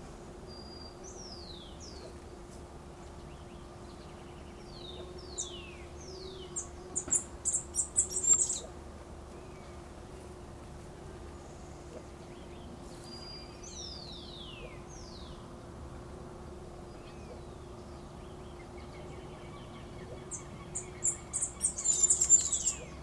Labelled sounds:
Masked Flowerpiercer (Diglossa cyanea)
- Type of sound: song